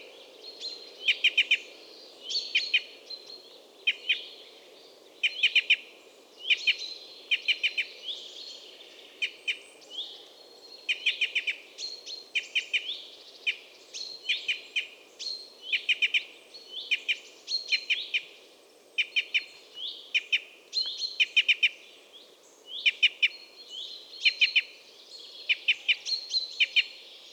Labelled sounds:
Red Crossbill (Loxia curvirostra)